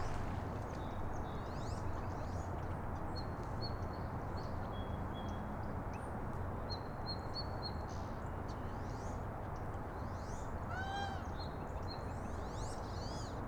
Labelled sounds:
Wood Duck (Aix sponsa)
- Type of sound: call